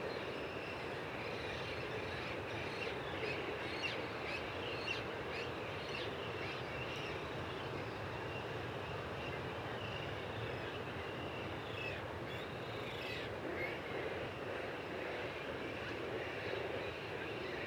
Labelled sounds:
Cassin's Auklet (Ptychoramphus aleuticus)
- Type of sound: song